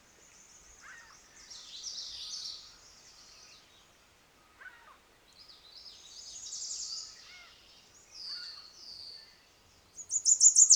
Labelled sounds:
American Yellow Warbler (Setophaga aestiva)